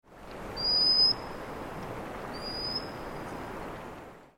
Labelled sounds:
Common Sandpiper (Actitis hypoleucos)
- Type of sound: alarm call
- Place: Touza das Aceñas, O Carreirón, Arousa, Pontevedra, Galicia, Spain
- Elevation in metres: 0
- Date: 2021-09-09 16:30
- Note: Alarm call emited when perching and see me